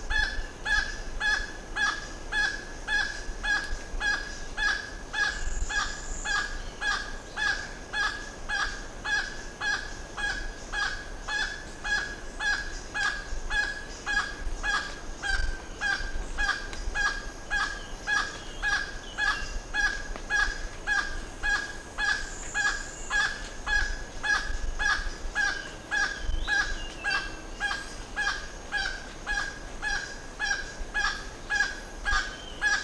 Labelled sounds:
Crimson-rumped Toucanet (Aulacorhynchus haematopygus)
- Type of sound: song